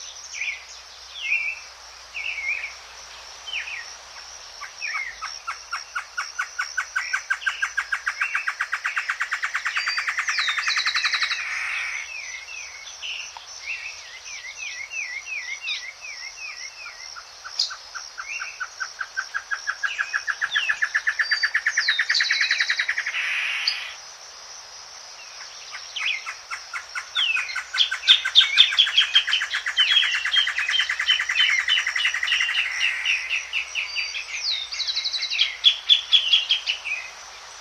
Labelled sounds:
Great Antshrike (Taraba major)
- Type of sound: song